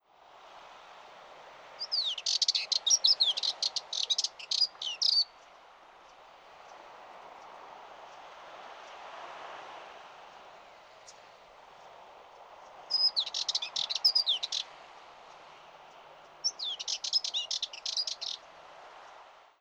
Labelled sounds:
Sardinian Warbler (Curruca melanocephala)
- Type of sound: song
- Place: Messinia (near Peroulia), Peloponnese, Peloponnisos Dytiki Ellada ke Ionio, Greece
- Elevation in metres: 40
- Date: 2019-04-01 07:00